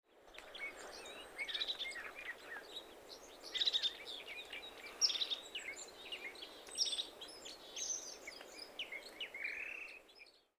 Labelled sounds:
European Crested Tit (Lophophanes cristatus)
- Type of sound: call
- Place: Gmina Lipowiec Kościelny, mławski, mazowieckie, Poland
- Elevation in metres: 160
- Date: 2014-02-22 09:30